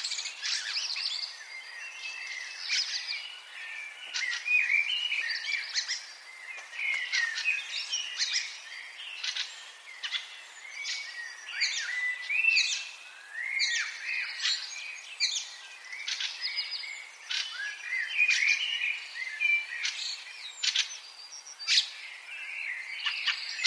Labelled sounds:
Fieldfare (Turdus pilaris)